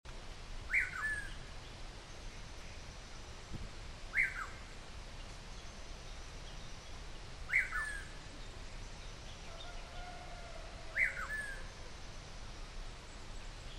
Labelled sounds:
Black-streaked Scimitar Babbler (Erythrogenys gravivox)
- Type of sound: song
- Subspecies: cowensae
- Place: Leshan Shi, Sichuan Sheng, China
- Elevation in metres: 500
- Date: 2016-06-11 07:30